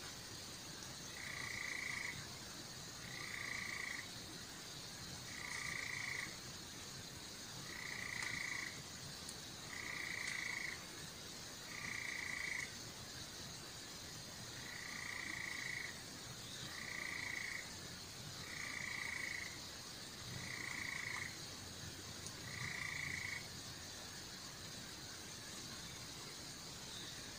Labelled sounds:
Stiles's Tapaculo (Scytalopus stilesi)
- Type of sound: song